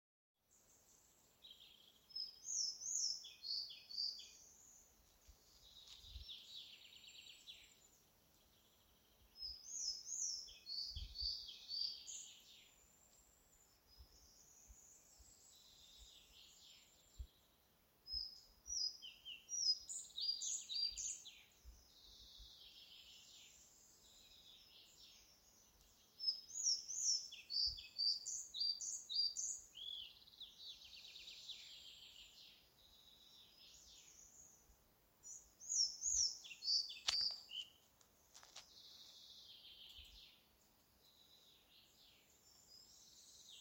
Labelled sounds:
Collared Flycatcher (Ficedula albicollis)
- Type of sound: song
- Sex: male
- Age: adult
- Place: Sila National Park, Province of Cosenza, Calabria, Italy
- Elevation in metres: 1600
- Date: 2022-05-12 13:30